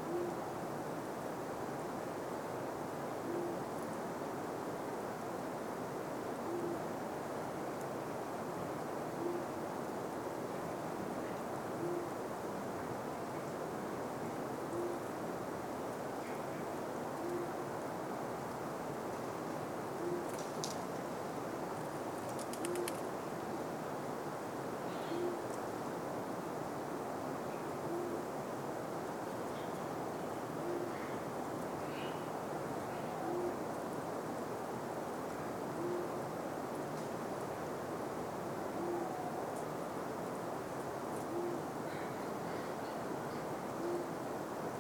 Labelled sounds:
Long-eared Owl (Asio otus)
- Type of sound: song